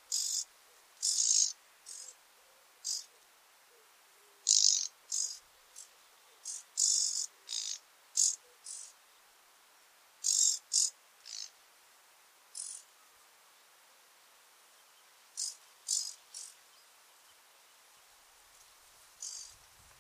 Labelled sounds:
Sedge Warbler (Acrocephalus schoenobaenus)
- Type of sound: call